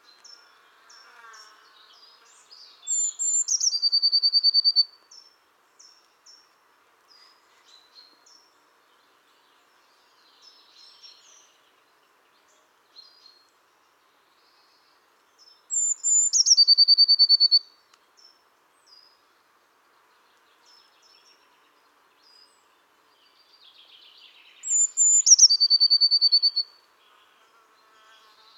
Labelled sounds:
Eurasian Blue Tit (Cyanistes caeruleus)
- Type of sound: song